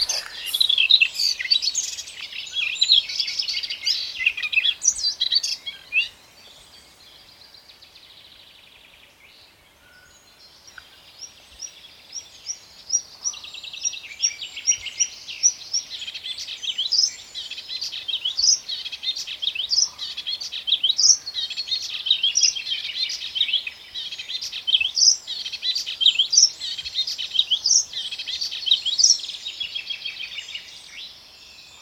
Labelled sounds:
Melodious Warbler (Hippolais polyglotta)
- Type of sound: song
- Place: Castricum, Castricum, Noord-Holland, Netherlands
- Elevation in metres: 0
- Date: 2018-05-20 09:00